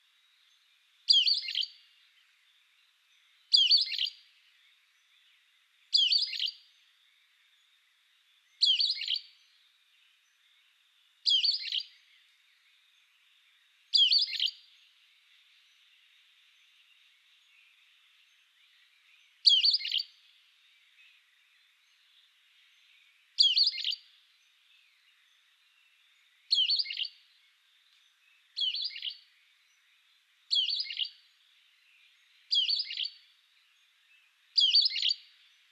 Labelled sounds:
Sulphur-bellied Flycatcher (Myiodynastes luteiventris)
- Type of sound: dawn song